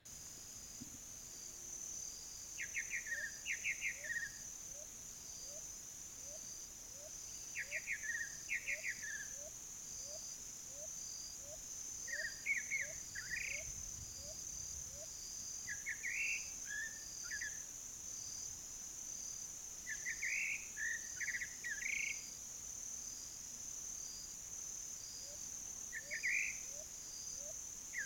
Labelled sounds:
Tropical Mockingbird (Mimus gilvus)
- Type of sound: song
- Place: Meta, Guamal, Hacienda Mozambique, Colombia
- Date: 1994-09-20